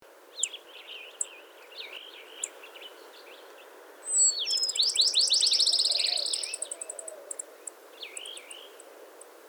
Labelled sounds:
Black-chinned Sparrow (Spizella atrogularis)
- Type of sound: call
- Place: Guadalupe Mountains National Park, Culberson Co., Texas, United States
- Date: 2009-05-15 10:45
- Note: calls from a female bird associating with the male heard singing here in the background